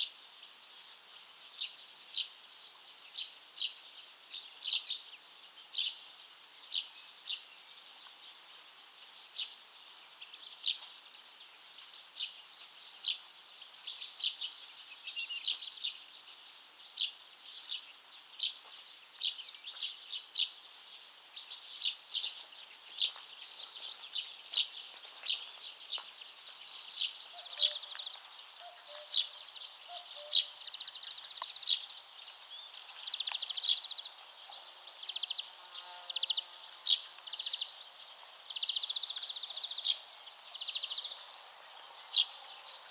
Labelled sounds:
Eurasian Tree Sparrow (Passer montanus)